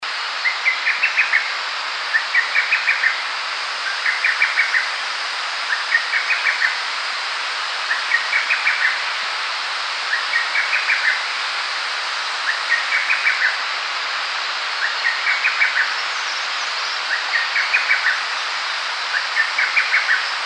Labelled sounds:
Lesser Cuckoo (Cuculus poliocephalus)
- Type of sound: song
- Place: Wawu Shan (entrance road), Sichuan, China
- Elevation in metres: 1300
- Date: 2006-05-05 11:00